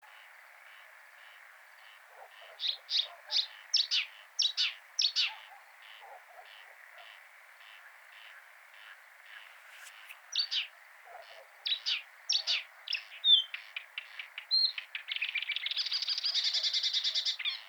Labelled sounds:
Marsh Warbler (Acrocephalus palustris)
- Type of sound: song
- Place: Gmina Działdowo (near Dzialdowo), Działdowo County, Warmian-Masurian Voivodeship, Poland
- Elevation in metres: 150
- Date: 2013-06-16 23:30